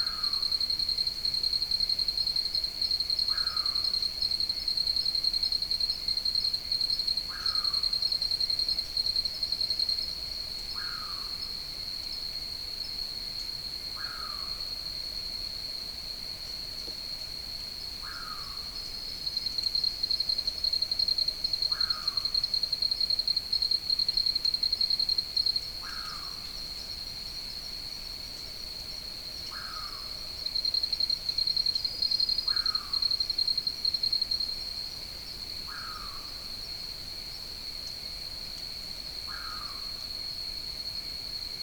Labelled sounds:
Ocellated Poorwill (Nyctiphrynus ocellatus)
- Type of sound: song